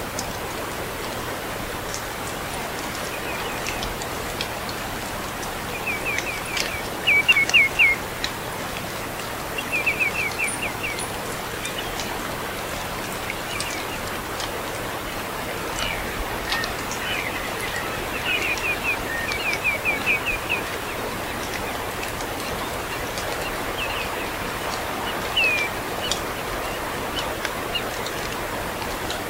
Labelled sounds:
Common Redshank (Tringa totanus)